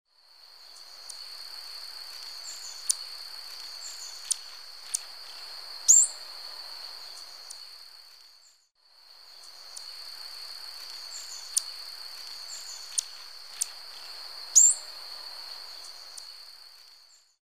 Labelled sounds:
Tawny-bellied Hermit (Phaethornis syrmatophorus)
- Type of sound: flight call
- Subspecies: syrmatophorus
- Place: Pichincha: Mindo area, Ecuador
- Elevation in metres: 1400